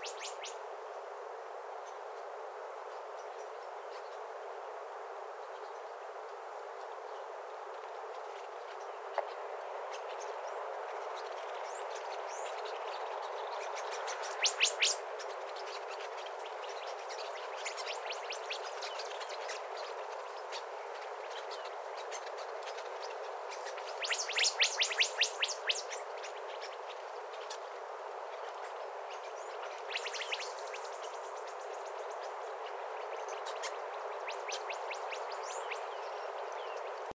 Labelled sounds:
Tit-like Dacnis (Xenodacnis parina)